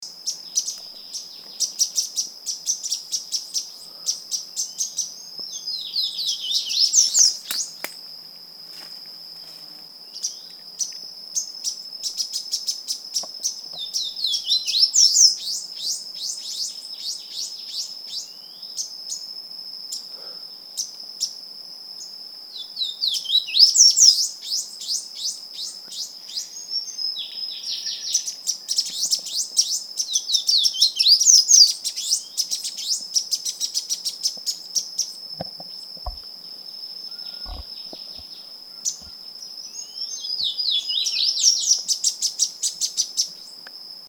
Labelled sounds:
Golden-crowned Warbler (Basileuterus culicivorus)
- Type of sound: call, song
- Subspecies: hypoleucus
- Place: Três Lagoas, Mato Grosso do Sul, Brazil
- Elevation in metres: 320
- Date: 2013-03-26 16:00
- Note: Casa da Floresta - FNJV 29718